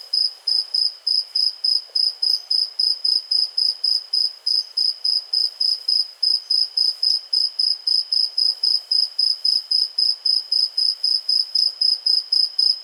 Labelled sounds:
Field Cricket (Gryllus campestris)
- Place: Ervedal, Avis, Portalegre, Portugal
- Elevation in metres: 200
- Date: 2022-10-12